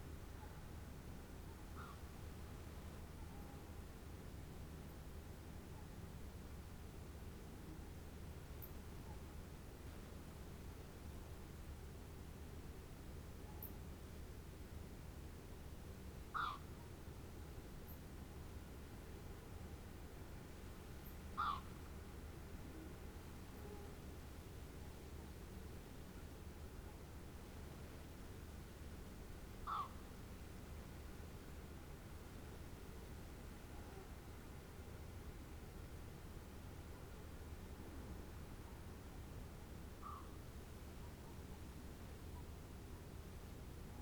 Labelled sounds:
Eurasian Bittern (Botaurus stellaris)
- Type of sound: nocturnal flight call
- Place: Leno, Provincia di Brescia, Lombardia, Italy
- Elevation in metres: 70
- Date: 2021-03-31 01:00